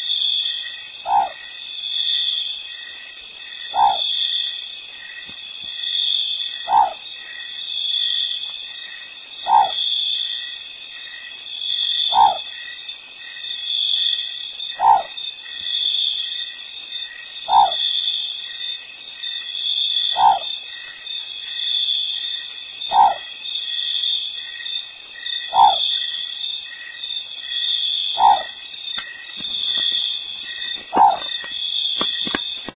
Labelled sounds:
Long-whiskered Owlet (Xenoglaux loweryi)
- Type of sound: song